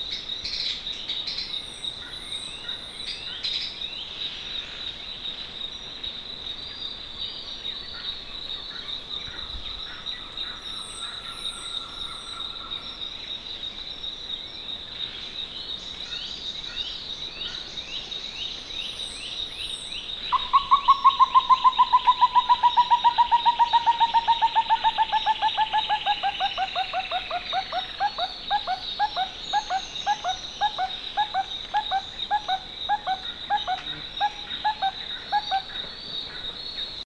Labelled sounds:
Stresemann's Bristlefront (Merulaxis stresemanni)